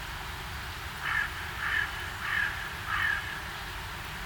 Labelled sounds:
Hooded Crow (Corvus cornix)
- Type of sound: flight call
- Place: Genova, Città Metropolitana di Genova, Liguria, Italy
- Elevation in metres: 10
- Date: 2020-11-15 07:12